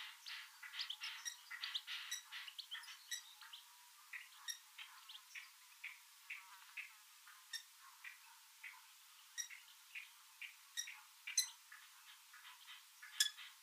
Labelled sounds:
Common Kestrel (Falco tinnunculus)